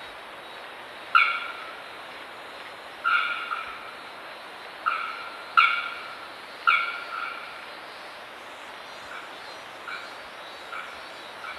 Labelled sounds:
Bearded Bellbird (Procnias averano)